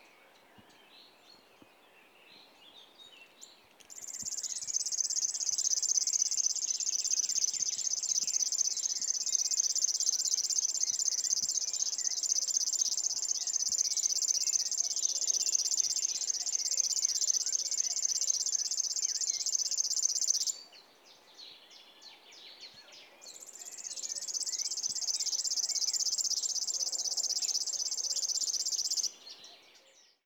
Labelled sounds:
River Warbler (Locustella fluviatilis)
- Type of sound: song